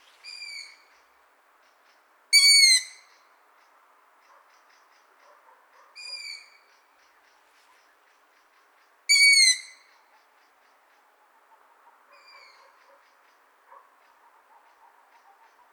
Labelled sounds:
Long-eared Owl (Asio otus)
- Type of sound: begging call